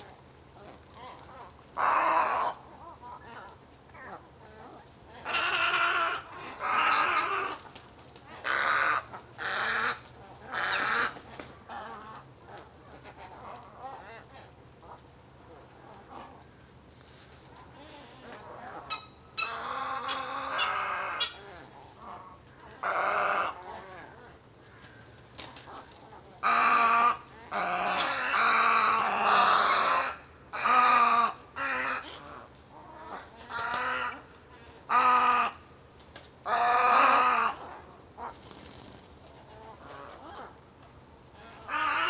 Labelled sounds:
Little Egret (Egretta garzetta)
- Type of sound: call